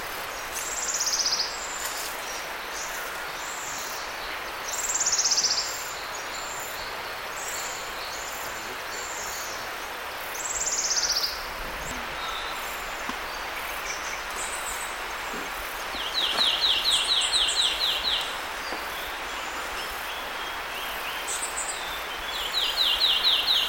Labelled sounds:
Palawan Tit (Pardaliparus amabilis)
- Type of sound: call
- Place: Iwahig, Palawan, Philippines
- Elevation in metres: 80
- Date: 2015-01-28 09:00